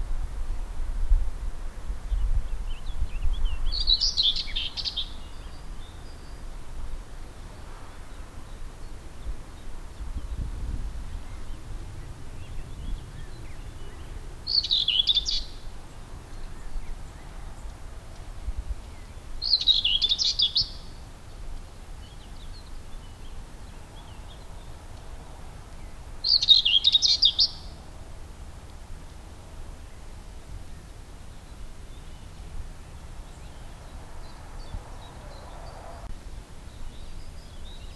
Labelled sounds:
Common Whitethroat (Curruca communis)
- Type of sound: song